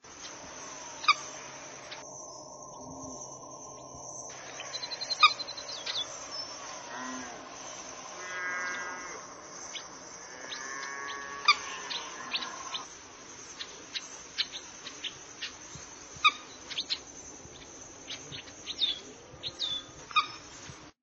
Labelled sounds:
Common Gallinule (Gallinula galeata)
- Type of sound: call
- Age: adult
- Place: Marsh NE from Mercedes, Corrientes, Argentina
- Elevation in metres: 70
- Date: 2000-10-21 08:00
- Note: Calls of a single bird. Found in marsh near a cattle pasture